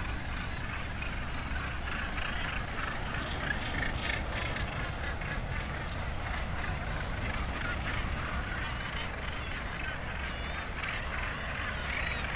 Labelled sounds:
Northern Gannet (Morus bassanus)